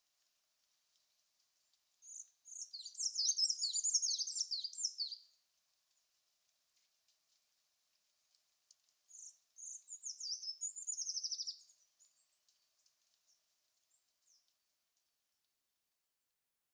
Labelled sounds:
Eurasian Treecreeper (Certhia familiaris)
- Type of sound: song